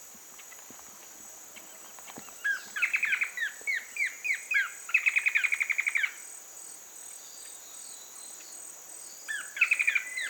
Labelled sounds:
Blackish Antbird (Cercomacroides nigrescens)
- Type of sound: call, duet, song, subsong
- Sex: female, male
- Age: adult
- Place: San Joaquin (near Puerto Ustarez), Mamore, Departamento del Beni, Bolivia
- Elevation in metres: 140
- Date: 2022-04-22 17:52